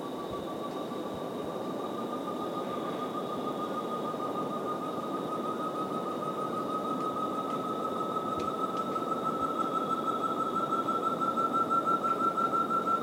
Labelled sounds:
Schwartz's Antthrush (Chamaeza turdina)
- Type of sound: song